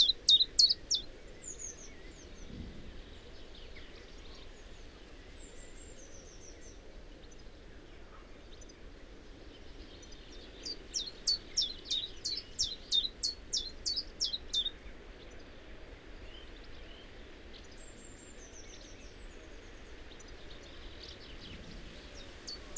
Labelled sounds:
Common Chiffchaff (Phylloscopus collybita)
- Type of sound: song
- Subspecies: collybita
- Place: Ryedale District, (near Helperthorpe), North Yorkshire, England, United Kingdom
- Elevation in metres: 80
- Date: 2017-06-11
- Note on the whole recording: Chiffchaff song ... not filtered ... parabolic ... background noise ... recorded early morning